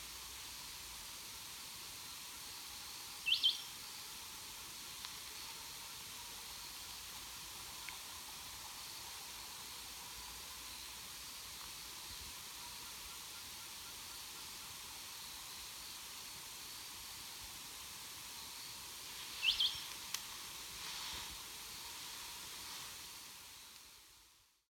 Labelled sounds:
Chilean Tinamou (Nothoprocta perdicaria)
- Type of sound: song